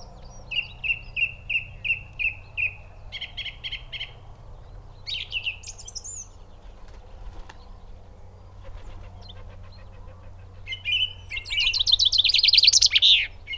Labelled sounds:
Song Thrush (Turdus philomelos)
- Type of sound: song